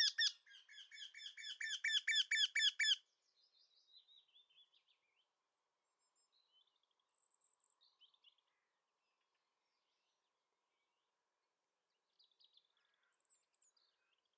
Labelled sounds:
Eurasian Wryneck (Jynx torquilla)